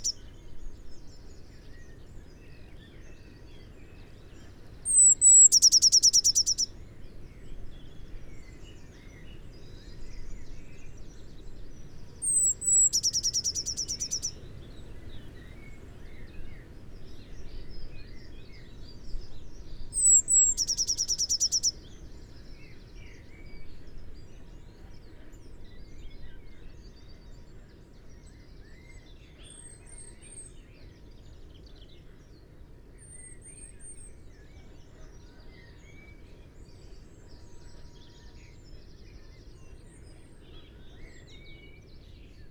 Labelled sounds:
Eurasian Blue Tit (Cyanistes caeruleus)
- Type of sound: call